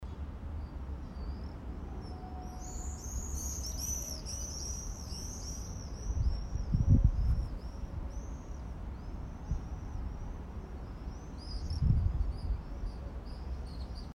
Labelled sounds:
Common Swift (Apus apus)
- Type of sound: call
- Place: København, Copenhagen Municipality, Capital Region of Denmark, Denmark
- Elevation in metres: 10
- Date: 2019-07-29 21:30